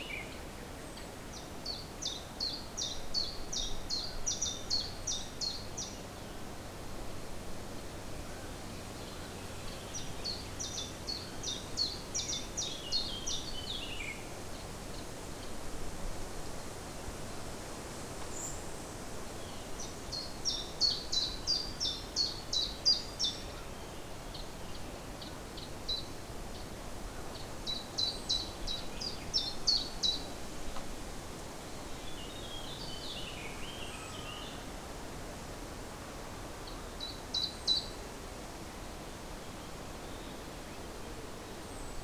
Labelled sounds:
Common Chiffchaff (Phylloscopus collybita)
- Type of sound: song